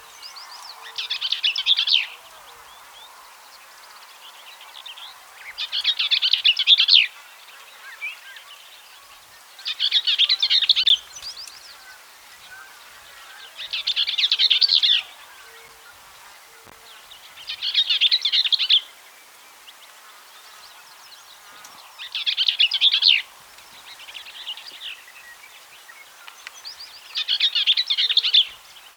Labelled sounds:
Bell's Vireo (Vireo bellii)
- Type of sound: song